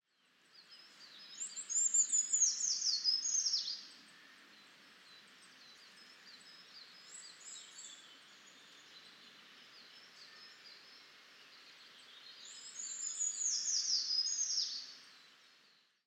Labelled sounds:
Eurasian Treecreeper (Certhia familiaris)
- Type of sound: song
- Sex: male
- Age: adult
- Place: Auñamendi (near Roncesvalles), Navarra, Navarra, Spain
- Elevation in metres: 1100
- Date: 2022-04-15 09:00